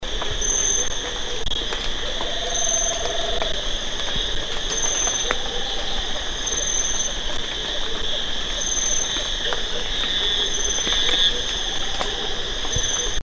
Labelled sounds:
Choco Screech Owl (Megascops centralis)
- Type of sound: duet
- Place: Pichincha: Río Guaycuyacu, Ecuador
- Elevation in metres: 550
- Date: 2019-09-28 05:47